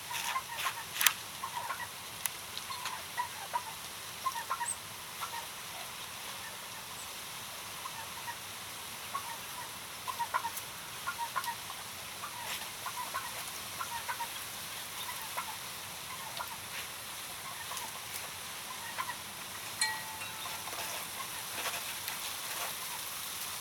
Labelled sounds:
Wild Turkey (Meleagris gallopavo)
- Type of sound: call